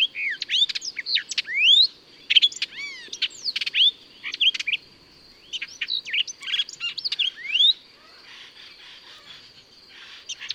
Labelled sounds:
Hooded Oriole (Icterus cucullatus)
- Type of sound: dawn song